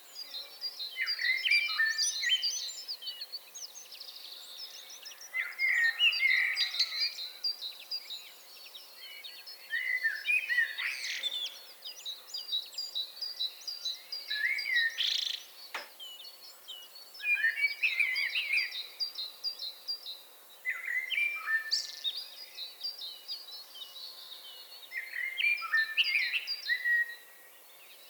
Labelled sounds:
Common Blackbird (Turdus merula)